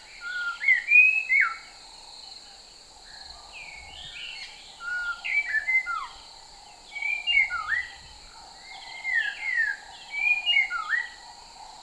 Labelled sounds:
Rufous-tailed Palm Thrush (Cichladusa ruficauda)
- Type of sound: song